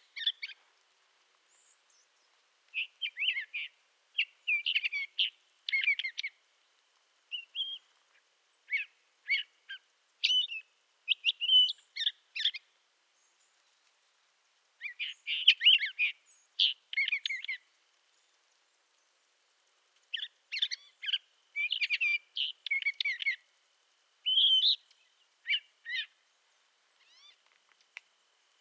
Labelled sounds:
Crissal Thrasher (Toxostoma crissale)
- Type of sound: song